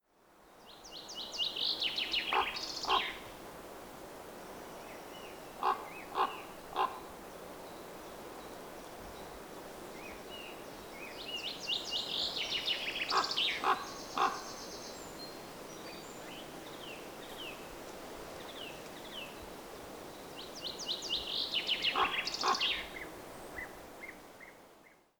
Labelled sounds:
Northern Raven (Corvus corax)
- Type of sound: call
- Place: Saint-Agnan-en-Vercors, Drôme, Rhône-Alpes, France
- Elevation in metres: 1500
- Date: 2015-06-19 19:00